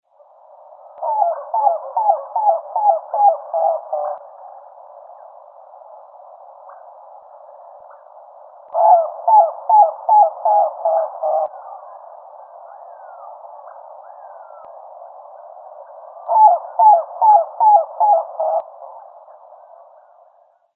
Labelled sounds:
Dark-billed Cuckoo (Coccyzus melacoryphus)
- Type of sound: song
- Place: Otamendi, Campana, Buenos Aires, Argentina
- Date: 2001-11-20